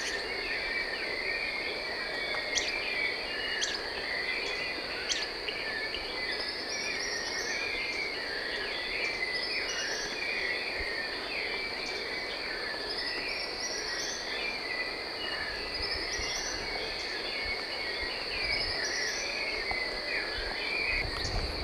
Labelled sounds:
Coopmans's Elaenia (Elaenia brachyptera)